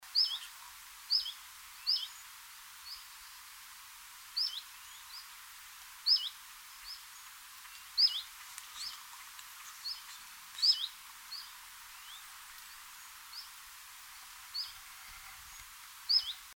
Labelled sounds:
Common Chiffchaff (Phylloscopus collybita)
- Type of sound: call
- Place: Ammersee-Ammer River mouth trails, Oberbayern, Bayern, Germany
- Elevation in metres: 550
- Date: 2017-04-20 10:00